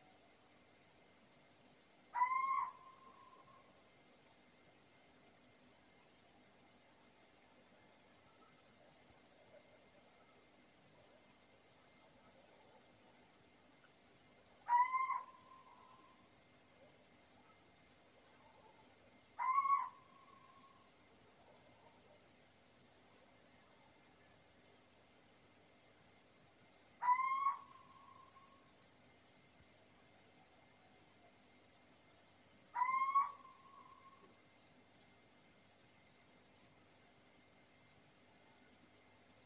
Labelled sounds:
Little Owl (Athene noctua)
- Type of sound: song